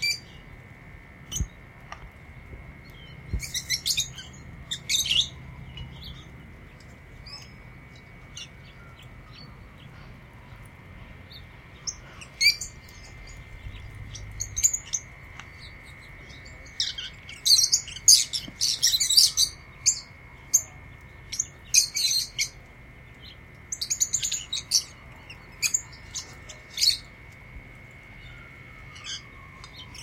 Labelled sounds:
Rosy-faced Lovebird (Agapornis roseicollis)
- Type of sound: call